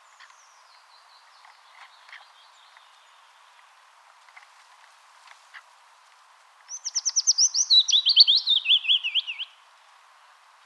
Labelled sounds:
Willow Warbler (Phylloscopus trochilus)
- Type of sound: song